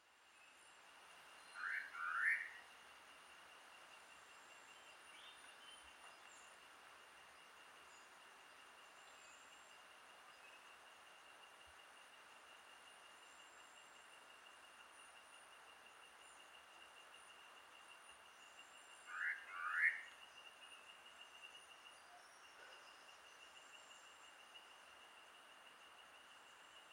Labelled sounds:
Finsch's Rufous Thrush (Stizorhina finschi)
- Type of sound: call
- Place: Parc National de la Forêt du Banco, Abidjan, Ivory Coast
- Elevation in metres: 30
- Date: 2016-07-24 10:45
- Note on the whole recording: Three song phrases by a single bird in bamboo bush